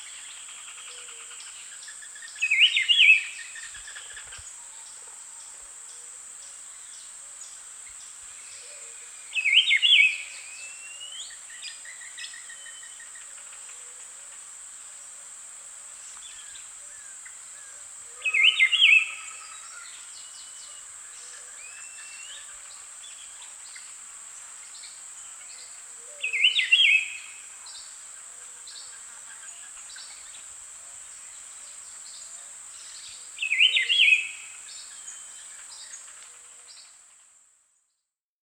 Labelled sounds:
Rufous-browed Peppershrike (Cyclarhis gujanensis)
- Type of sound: song